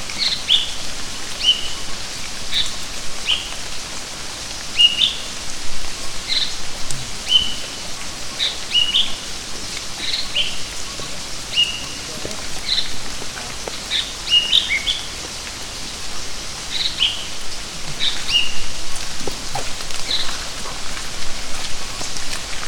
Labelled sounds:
Chestnut Bulbul (Hemixos castanonotus)
- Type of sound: call